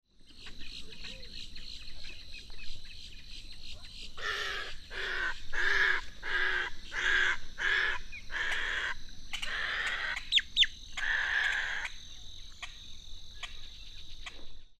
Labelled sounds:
Little Blue Heron (Egretta caerulea)
- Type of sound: call
- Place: Ochopee, Collier County, Florida, United States
- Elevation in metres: 0
- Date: 2022-02-25 06:58